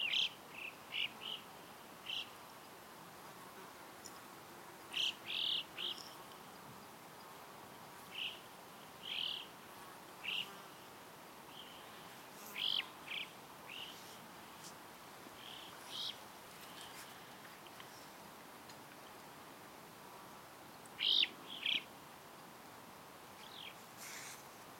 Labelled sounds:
Alpine Chough (Pyrrhocorax graculus)